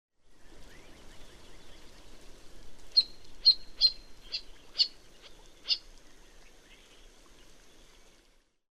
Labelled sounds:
Madagascar Grebe (Tachybaptus pelzelnii)
- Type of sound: call
- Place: Bemanevika, Mahajanga, Madagascar
- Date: 2012-10-06 09:00